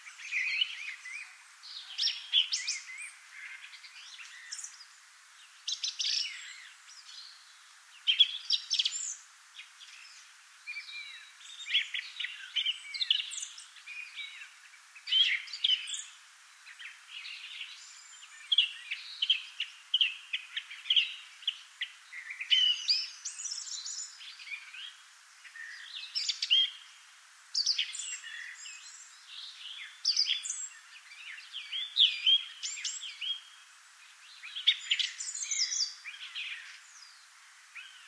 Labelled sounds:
Song Thrush (Turdus philomelos)
- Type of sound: song